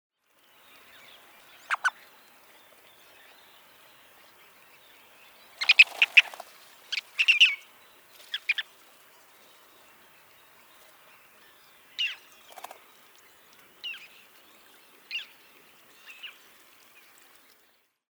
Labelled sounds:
Ruddy Turnstone (Arenaria interpres)
- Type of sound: call, flight call
- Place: Parrish Park, Titusville, Brevard County, Florida, United States
- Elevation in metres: 0
- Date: 2014-03-06 11:35
- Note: 1/2 dozen turnstones are feeding in the grass along the shore at the begining of the recording and at least one called, they then tookoff in flight